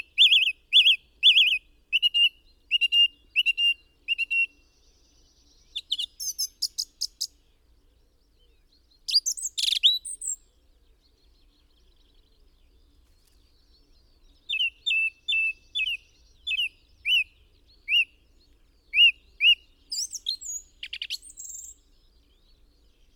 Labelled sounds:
Song Thrush (Turdus philomelos)
- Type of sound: song